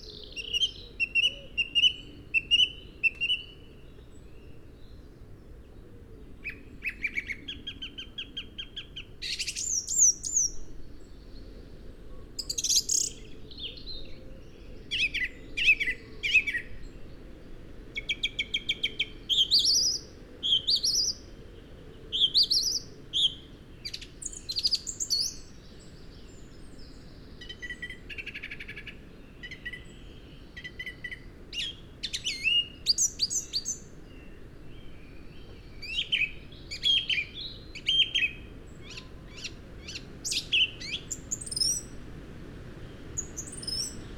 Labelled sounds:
Song Thrush (Turdus philomelos)
- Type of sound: song